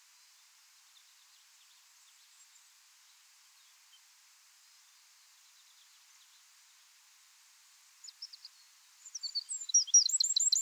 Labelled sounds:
Eurasian Wren (Troglodytes troglodytes)
- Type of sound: song